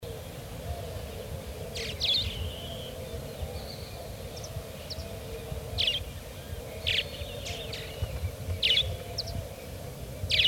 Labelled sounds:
Southern Martin (Progne elegans)
- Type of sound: call
- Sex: male
- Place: Córdoba: Embalse, Argentina
- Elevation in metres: 537
- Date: 2015-02-03 07:24
- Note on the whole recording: Calls of one perched and one flying male, both feeding the young, and begging call of juv. perched on the roof. On buildings in park with exotic trees (eucalyptus, conifers)